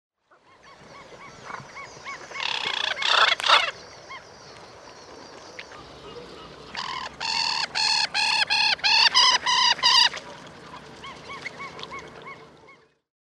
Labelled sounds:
African Jacana (Actophilornis africanus)
- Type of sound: call
- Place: Lake Awassa, Ethiopia
- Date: 2015-12-16 18:00